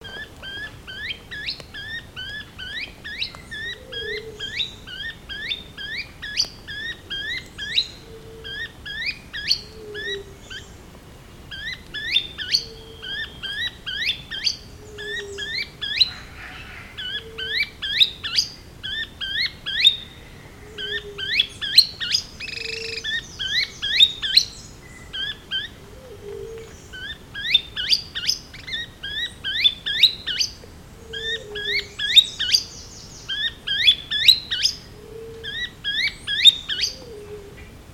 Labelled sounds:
Grey-throated Leaftosser (Sclerurus albigularis)
- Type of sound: song
- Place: San Lorenzo road, Santa Marta mountains, Magdalena, Colombia
- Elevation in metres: 2200
- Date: 2016-04-05 11:00